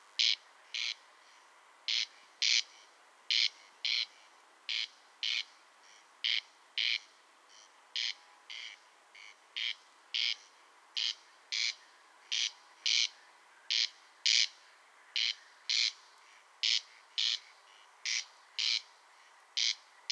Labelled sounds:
Corn Crake (Crex crex)
- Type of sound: song
- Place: Tiercé, Maine-et-Loire, Pays de la Loire, France
- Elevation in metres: 20
- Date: 2019-05-25 02:00